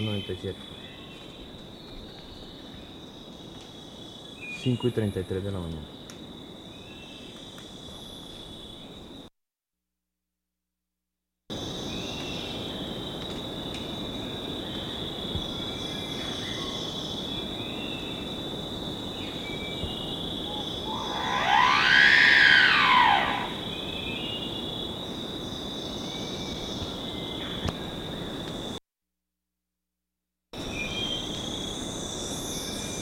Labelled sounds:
Wattled Guan (Aburria aburri)
- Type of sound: song